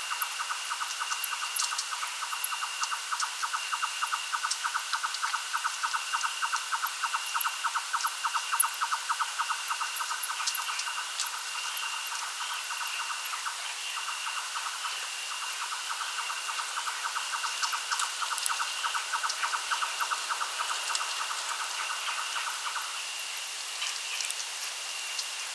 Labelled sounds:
Red-necked Nightjar (Caprimulgus ruficollis)
- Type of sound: song